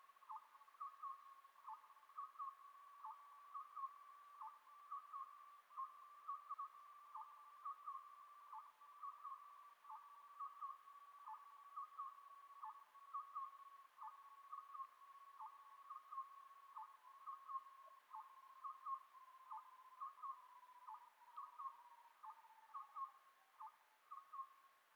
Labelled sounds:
Oriental Scops Owl (Otus sunia)
- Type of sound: song